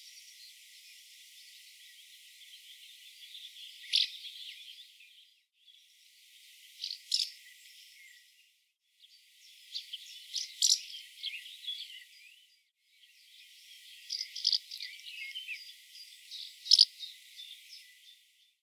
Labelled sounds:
Common House Martin (Delichon urbicum)
- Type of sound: flight call